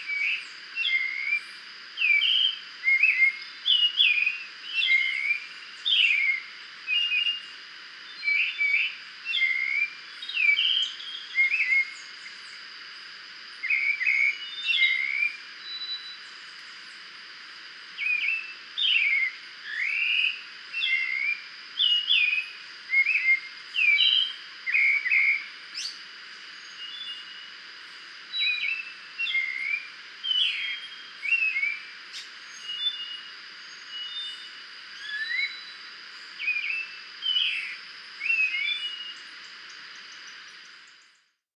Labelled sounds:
Pale-vented Thrush (Turdus obsoletus)
- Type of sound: song